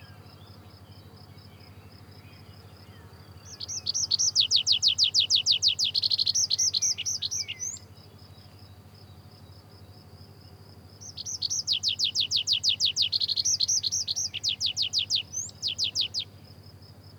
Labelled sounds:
Tree Pipit (Anthus trivialis)
- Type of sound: song